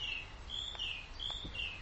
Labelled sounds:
Song Thrush (Turdus philomelos)
- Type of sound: song
- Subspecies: philomelos
- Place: Gmina Kęty (near Kęty), Powiat oświęcimski, Małopolskie, Poland
- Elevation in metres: 280
- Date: 2021-05-20 18:33